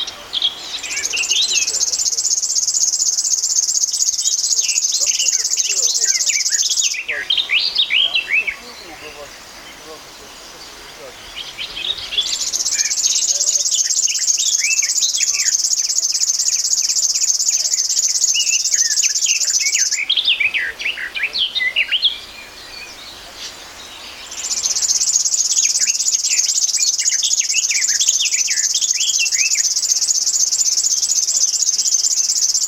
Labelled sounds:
River Warbler (Locustella fluviatilis)
- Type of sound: song